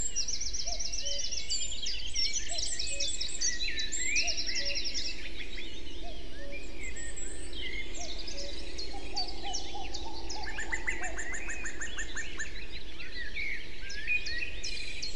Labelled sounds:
Common Cuckoo (Cuculus canorus)
- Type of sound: song
- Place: Bishops Wood, near Chipnall, Shropshire/Staffordshire, England, United Kingdom
- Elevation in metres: 140
- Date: 2023-05-08 05:00